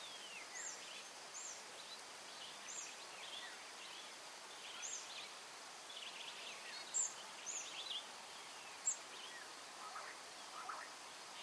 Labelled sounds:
Swee Waxbill (Coccopygia melanotis)
- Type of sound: call
- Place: Grahamstown, Western District, Eastern Cape, South Africa
- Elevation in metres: 480
- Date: 2017-02-05 09:30
- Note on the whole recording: The sound clip from a movie clip I took of a small flock of Swee Waxbills feeding on grass seeds on the roadside in mid summer